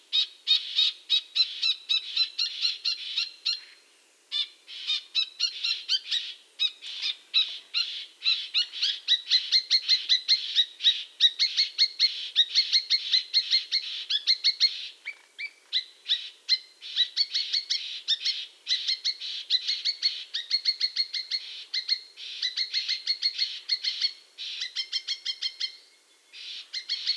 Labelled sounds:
Corsican Nuthatch (Sitta whiteheadi)
- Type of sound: alarm call, call, song
- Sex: female, male
- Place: Quenza, Corse-du-Sud, Corse, France
- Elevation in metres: 1200
- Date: 2019-04-06 07:00